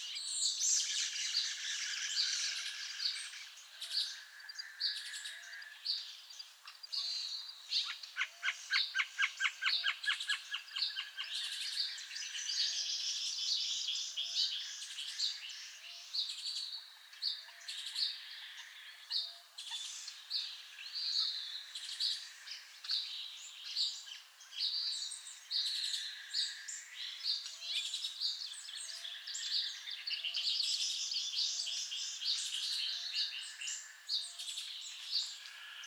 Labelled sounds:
Canyon Wren (Catherpes mexicanus)
- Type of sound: song